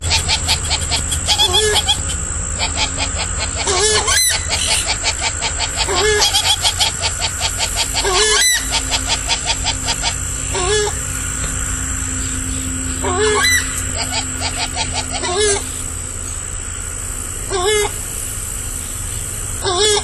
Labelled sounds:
Wattled Jacana (Jacana jacana)
- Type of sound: song
- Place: Punta del Diablo, Rocha, Uruguay
- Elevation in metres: 20
- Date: 2012-01-27 09:00